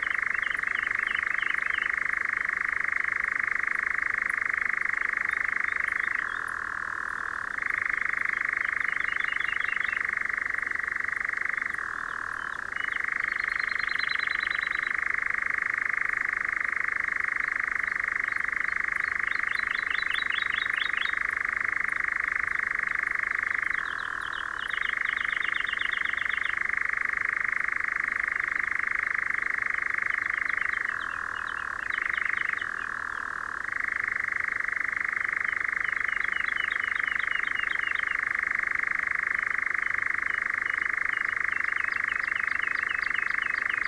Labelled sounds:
European Nightjar (Caprimulgus europaeus)
- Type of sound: song